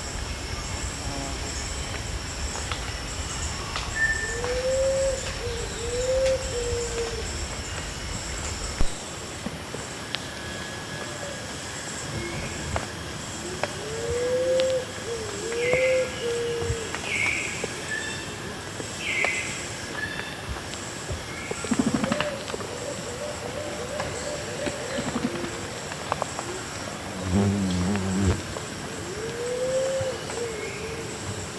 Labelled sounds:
Orange-bellied Fruit Dove (Ptilinopus iozonus)
- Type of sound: song